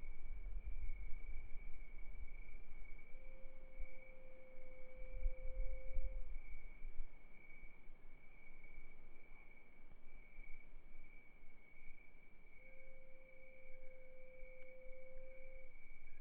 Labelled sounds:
Buff-spotted Flufftail (Sarothrura elegans)
- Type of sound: song